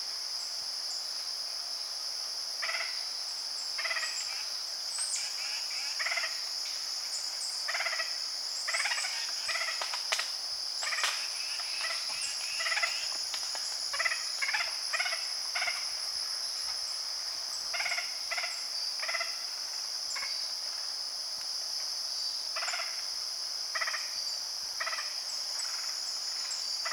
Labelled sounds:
Red-headed Woodpecker (Melanerpes erythrocephalus)
- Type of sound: call